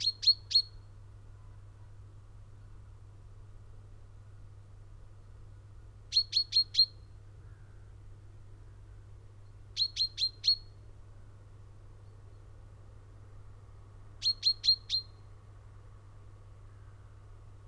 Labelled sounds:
Common Chaffinch (Fringilla coelebs)
- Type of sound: call